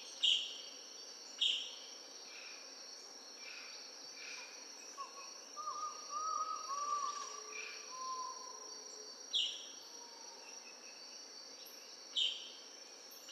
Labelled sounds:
Boat-billed Flycatcher (Megarynchus pitangua)
- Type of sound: dawn song